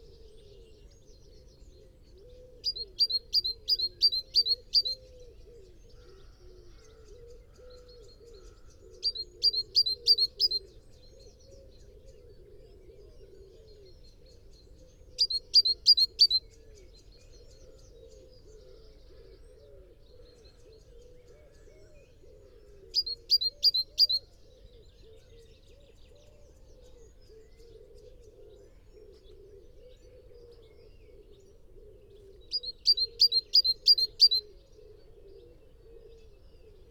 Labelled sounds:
Great Tit (Parus major)
- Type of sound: call